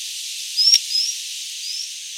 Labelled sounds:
White-capped Redstart (Phoenicurus leucocephalus)
- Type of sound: call
- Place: Doi Inthanon National Park, Chiang Mai, Thailand
- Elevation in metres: 1600
- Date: 2015-02-21 08:00